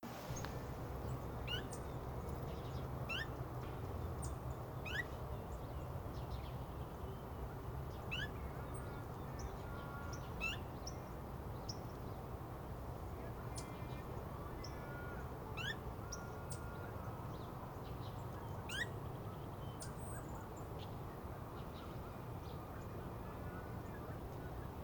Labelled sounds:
Phainopepla (Phainopepla nitens)
- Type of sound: call
- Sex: male
- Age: adult
- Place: Hermosillo, Hermosillo Municipality, Sonora, Mexico
- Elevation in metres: 260
- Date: 2019-11-24 07:00
- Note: Llamando desde la parte superior de un palo fierro, visto haciendo el llamado, vegetación nativa con áreas no urbanas